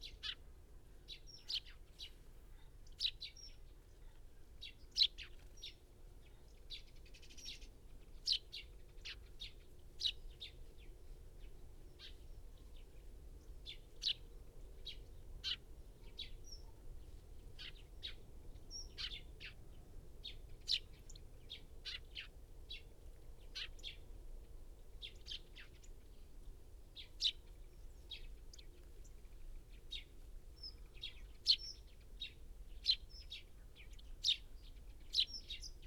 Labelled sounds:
Eurasian Tree Sparrow (Passer montanus)
- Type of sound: call